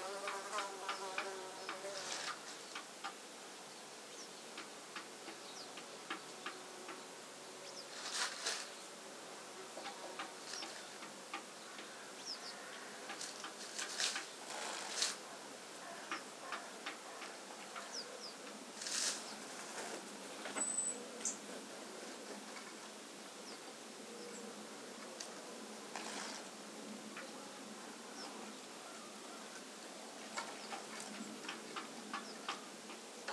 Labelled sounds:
Western Yellow Wagtail (Motacilla flava)